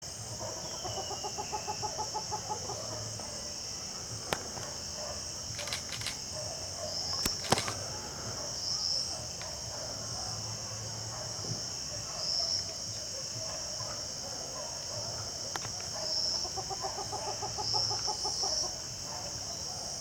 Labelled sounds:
Pacific Screech Owl (Megascops cooperi)
- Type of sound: song
- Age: adult
- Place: Usulután, El Salvador
- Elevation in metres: 10
- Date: 2019-12-23 18:30